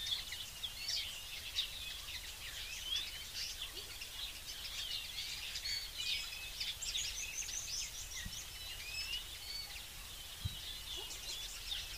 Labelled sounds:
Common Linnet (Linaria cannabina)